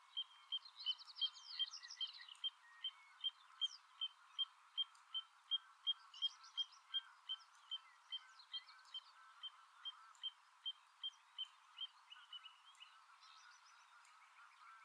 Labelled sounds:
Little Ringed Plover (Charadrius dubius)
- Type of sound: call
- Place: Oder-Spree (near Storkow), Brandenburg, Germany
- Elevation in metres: 40
- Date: 2022-04-27 05:57